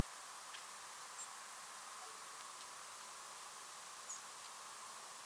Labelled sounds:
European Robin (Erithacus rubecula)
- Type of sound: flight call
- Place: Maarn, Utrechtse Heuvelrug, Utrecht, Netherlands
- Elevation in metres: 10
- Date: 2018-04-03 01:00